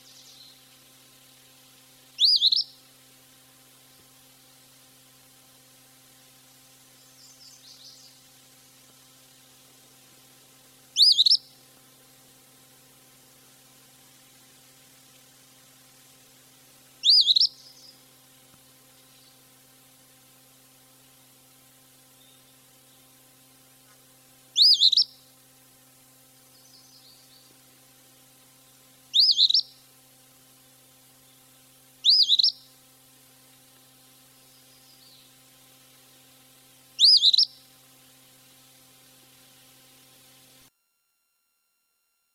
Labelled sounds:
Alder Flycatcher (Empidonax alnorum)
- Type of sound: song